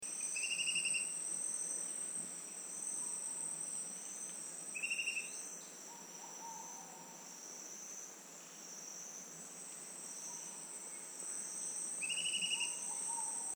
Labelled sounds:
Tiny Tyrant-Manakin (Tyranneutes virescens)
- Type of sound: call
- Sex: male
- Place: Ilhas Lago Balbina, Brazil
- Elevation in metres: 40
- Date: 2014-05-05 09:30
- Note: Second song of this sp. Probably a call